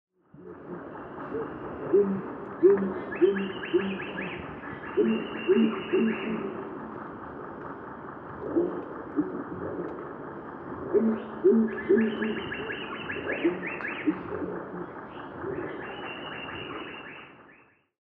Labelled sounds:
Southern Ground Hornbill (Bucorvus leadbeateri)
- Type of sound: song
- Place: Nyachisala Forest, Kakoma, Mwinilunga, Northwestern Province, Zambia
- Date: 2019-09-18 19:00